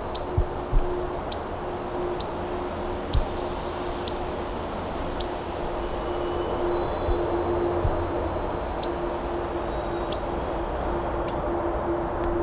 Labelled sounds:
White-throated Sparrow (Zonotrichia albicollis)
- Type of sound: song